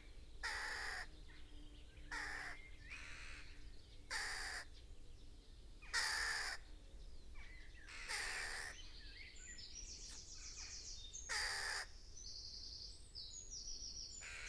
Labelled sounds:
Western Jackdaw (Coloeus monedula)
- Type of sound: call